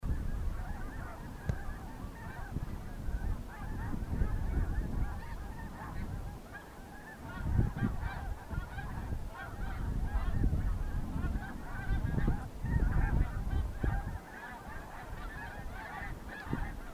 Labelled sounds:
Snow Goose (Anser caerulescens)
- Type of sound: flight call
- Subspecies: atlanticus
- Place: Bombay Hook NWR, Kent, Delaware, United States
- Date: 2012-12-28 16:45
- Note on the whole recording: Flyover of 200 to 300 birds